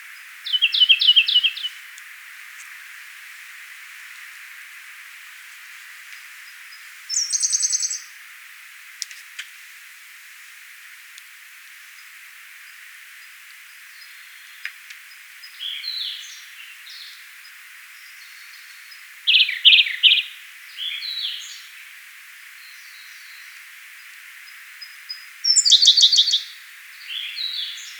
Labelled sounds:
Siberian Blue Robin (Larvivora cyane)
- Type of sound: song
- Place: Rechka Mishiha village at Baikal Ringing Station, Tankhoy, Irkutsk, Russian Federation
- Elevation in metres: 461
- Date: 2018-05-29 21:22